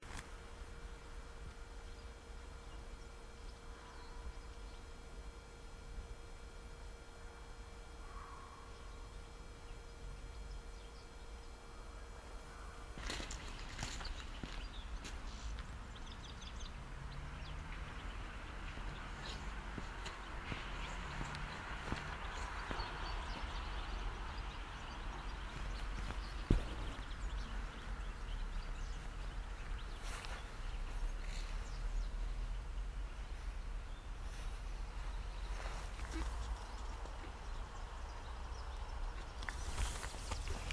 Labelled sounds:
European Goldfinch (Carduelis carduelis)
- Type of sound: call, song
- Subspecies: carduelis
- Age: adult
- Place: Gmina Kęty (near Kęty), Powiat oświęcimski, Małopolskie, Poland
- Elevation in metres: 280
- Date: 2022-01-18 15:20
- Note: flock of about 15-20 birds